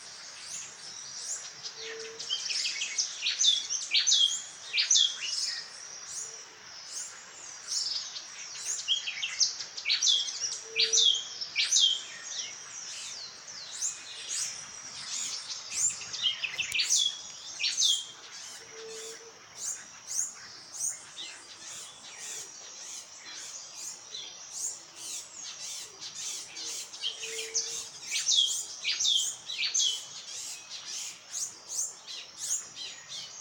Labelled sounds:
Bay Wren (Cantorchilus nigricapillus)
- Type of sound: song